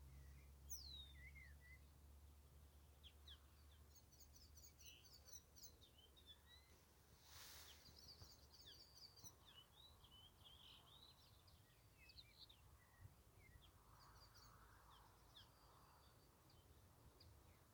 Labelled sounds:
Icterine Warbler (Hippolais icterina)
- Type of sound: song
- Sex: male
- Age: adult
- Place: Hungry Hill, Northrepps, Norfolk, England, United Kingdom
- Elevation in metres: 60
- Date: 2021-06-02 08:00